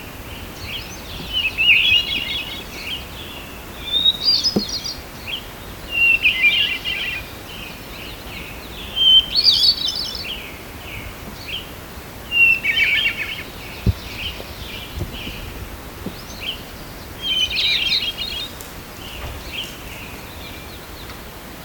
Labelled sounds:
Hermit Thrush (Catharus guttatus)
- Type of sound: song
- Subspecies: auduboni
- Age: adult
- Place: Morse Canyon Trailhead, Cochise County, Arizona, United States
- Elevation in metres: 2000
- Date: 2020-04-30 07:20
- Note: Normalized. Singing at eye-level and above in open understory of pine woods. Interacted with other HETHs up higher in the pines. Sub-species determined by paler, grayish upperparts, barely contrasting with rufous in tail